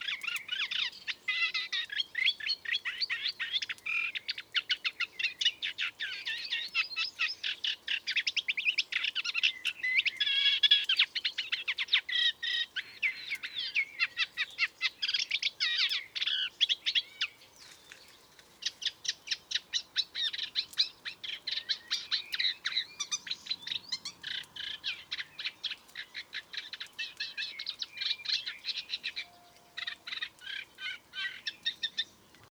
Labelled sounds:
Eurasian Reed Warbler (Acrocephalus scirpaceus)
- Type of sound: song